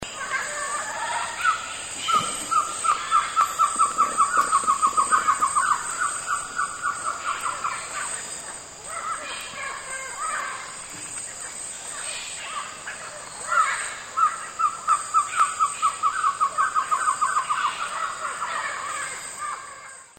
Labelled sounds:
Blackish-grey Antshrike (Thamnophilus nigrocinereus)
- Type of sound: duet, song
- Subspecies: cinereoniger
- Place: Anavilhanas Archipelago, Brazil
- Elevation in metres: 16
- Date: 2001-07-02 17:33
- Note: Flooded igapó forest